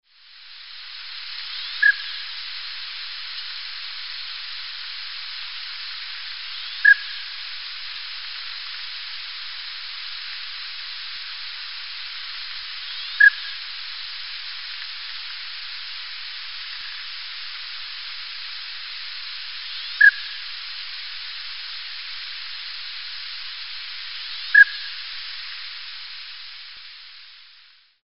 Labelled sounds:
Yellow-billed Pintail (Anas georgica)
- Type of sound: call
- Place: Sao Francisco de Paula, Rio Grande do Sul, Brazil
- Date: 2007-05-07